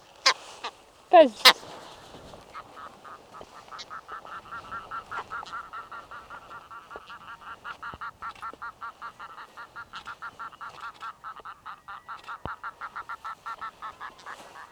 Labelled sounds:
Great Skua (Stercorarius skua)
- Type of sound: call, flight call
- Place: Eastern Region, Iceland
- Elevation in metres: 10
- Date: 2018-08-02 20:00